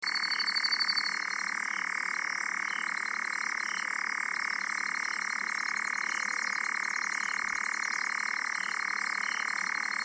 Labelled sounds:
Long-tailed Nightjar (Caprimulgus climacurus)
- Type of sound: song
- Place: Hans Botel Cottage, Ghana
- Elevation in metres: 100
- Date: 2010-04-07
- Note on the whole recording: An extract of the churring that went on for several minutes